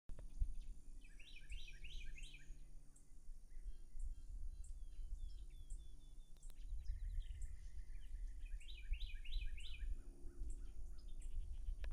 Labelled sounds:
Carolina Wren (Thryothorus ludovicianus)
- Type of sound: song
- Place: Joe Kurz WMA, Georgia, United States
- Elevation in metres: 240
- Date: 2017-05-26 09:30